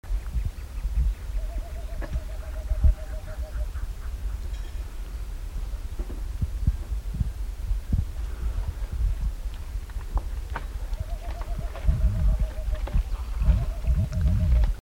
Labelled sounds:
White-throated Screech Owl (Megascops albogularis)
- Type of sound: song
- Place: La Muralla, Leimebamba, Amazonas, Peru
- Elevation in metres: 3000